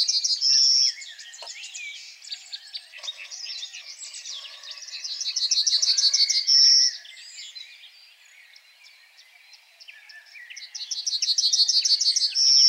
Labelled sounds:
Yellowhammer (Emberiza citrinella)
- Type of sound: song